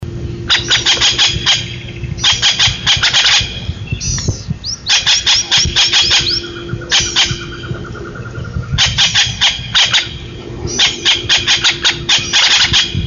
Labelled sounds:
White-tailed Jay (Cyanocorax mystacalis)
- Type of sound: alarm call
- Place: Quebrada Negrahuasi, Laquipampa, Peru
- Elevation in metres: 600
- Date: 2007-12-19 07:20